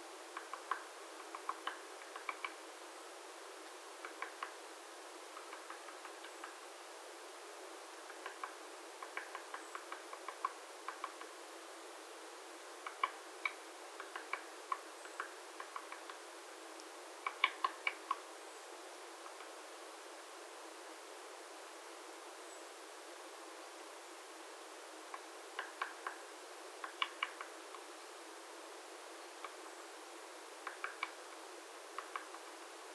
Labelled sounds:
Great Spotted Woodpecker (Dendrocopos major)